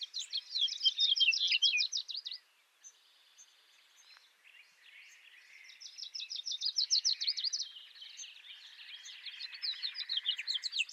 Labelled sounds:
Lucy's Warbler (Leiothlypis luciae)